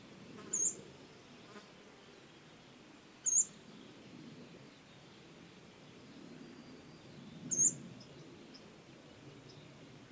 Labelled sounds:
Eurasian Hoopoe (Upupa epops)
- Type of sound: begging call
- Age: juvenile
- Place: Gmina Kościan (near Łagiewniki), Kościan County, Greater Poland Voivodeship, Poland
- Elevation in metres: 60
- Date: 2022-06-12 12:07
- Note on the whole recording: Tree line and shrubs along a bypath in a meadows complex in a small river valley. Family (6 birds together, probably 2 adults). Windy. Insects. No edit